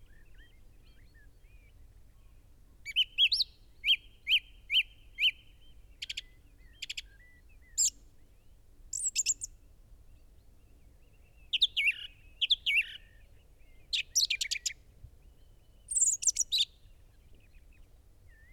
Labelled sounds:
Song Thrush (Turdus philomelos)
- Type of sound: song